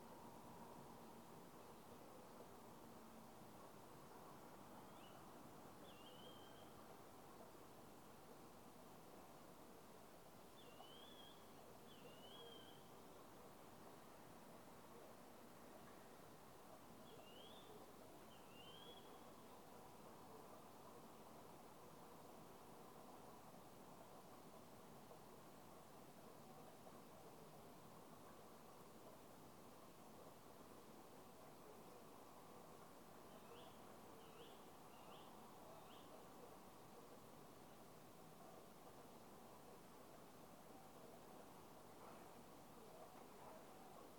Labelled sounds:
Tawny Owl (Strix aluco)
- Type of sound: call
- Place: Wijchen, Wijchen, Gelderland, Netherlands
- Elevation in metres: 10
- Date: 2017-10-09 03:00
- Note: Maby Little Owl or Tawny Owl?